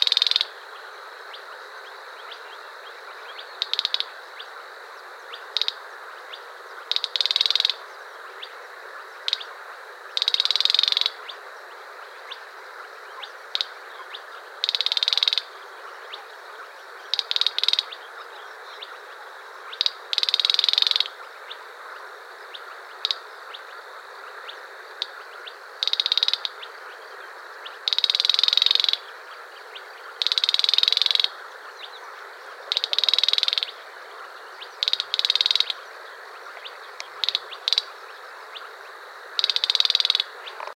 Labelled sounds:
Baillon's Crake (Zapornia pusilla)
- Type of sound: song